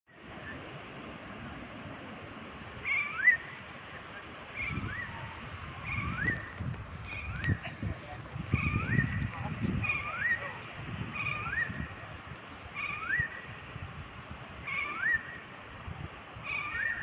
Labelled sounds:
Blue-faced Honeyeater (Entomyzon cyanotis)
- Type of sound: dawn song
- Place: Burleigh Heads, City of Gold Coast, Queensland, Australia
- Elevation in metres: 10
- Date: 2020-09-25 05:00
- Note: I recorded this call during dawn hours and the bird was hard to distinguish. Seen in Norfolk Pines along the beach setback in Burleigh Heads. It was in the lower canopy of the tree and sat still as it was calling. it was alone. I didn't hear any other birds around that responded